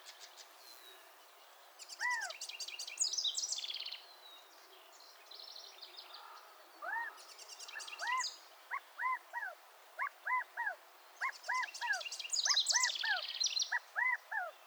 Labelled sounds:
California Quail (Callipepla californica)
- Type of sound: call